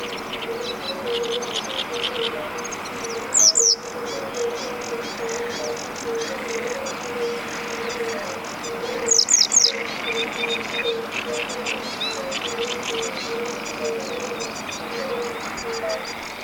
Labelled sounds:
Western Yellow Wagtail (Motacilla flava)
- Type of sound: song
- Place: Turaŭ, Zhytkavichy District, Gomel Region, Belarus
- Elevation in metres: 120
- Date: 2019-05-19 17:00